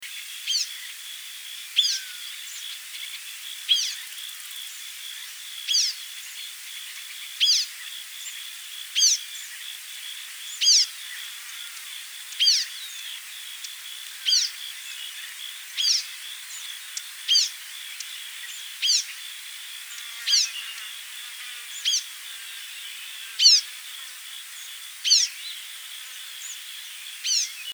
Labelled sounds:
Churring Cisticola (Cisticola njombe)
- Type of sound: call
- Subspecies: mariae
- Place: Malawi-Zambia border nr Chelinda, grasslands, Nyika NP, Chitipa, Northern Region, Malawi
- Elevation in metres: 2200
- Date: 2015-12-02 09:05